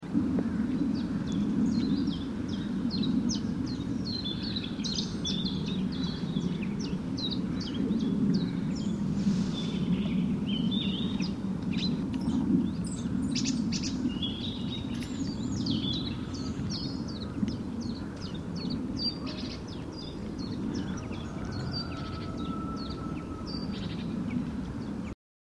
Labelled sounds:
Common Chiffchaff (Phylloscopus collybita)
- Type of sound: song
- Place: Le Montellier, Ain, Auvergne-Rhône-Alpes, France
- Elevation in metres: 300
- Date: 2018-09-29 08:30